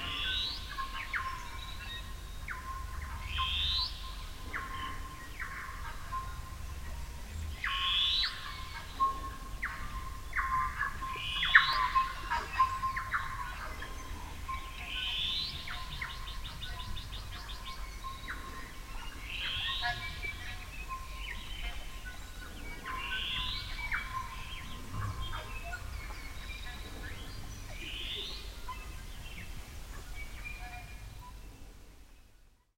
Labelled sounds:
Pacific Long-tailed Cuckoo (Urodynamis taitensis)
- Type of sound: call